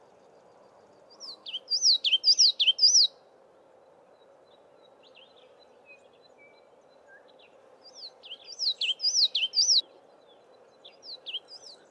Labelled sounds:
Golden-breasted Bunting (Emberiza flaviventris)
- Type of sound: song
- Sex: male
- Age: adult
- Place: Makana Local Municipality (near Riebeek East), Western District, Eastern Cape, South Africa
- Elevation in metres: 550
- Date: 2021-02-06 10:00
- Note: Bird seen singing from the top of a small bush in scrubland in mid summer